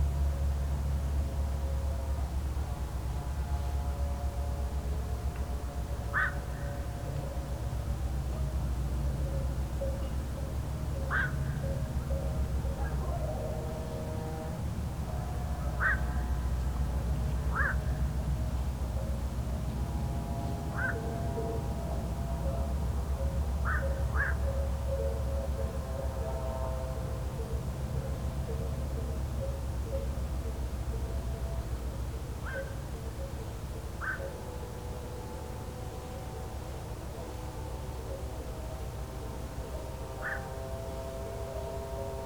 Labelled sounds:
Black-crowned Night Heron (Nycticorax nycticorax)
- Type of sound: nocturnal flight call